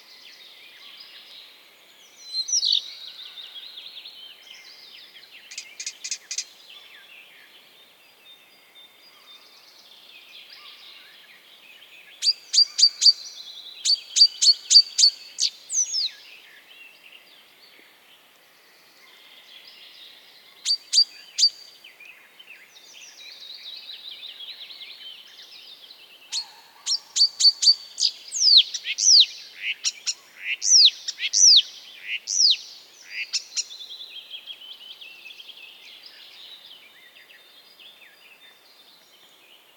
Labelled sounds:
Blyth's Reed Warbler (Acrocephalus dumetorum)
- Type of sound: song